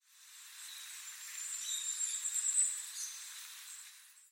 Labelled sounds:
Common Firecrest (Regulus ignicapilla)
- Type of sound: song
- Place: Praça das Fontainhas, São Vicente (near Braga), Braga, Braga, Portugal
- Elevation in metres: 190
- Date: 2022-05-15 10:56